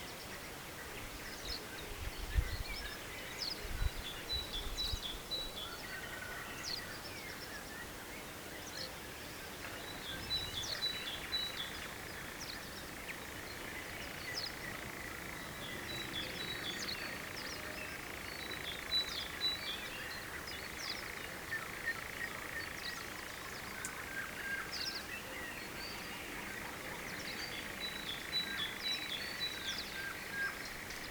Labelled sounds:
Great Tit (Parus major)
- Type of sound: song